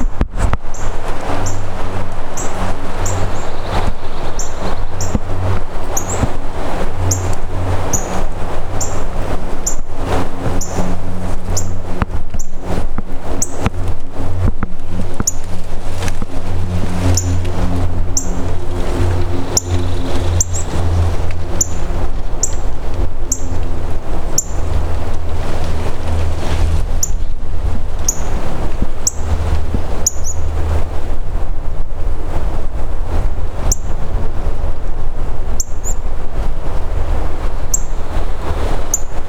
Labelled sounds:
Northern Cardinal (Cardinalis cardinalis)